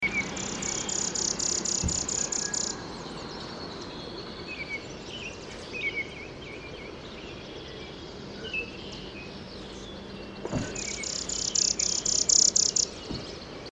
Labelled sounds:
Chipping Sparrow (Spizella passerina)
- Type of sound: song
- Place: Pelee (near Leamington), Essex County, Ontario, Canada
- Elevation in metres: 180
- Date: 2019-05-19 10:30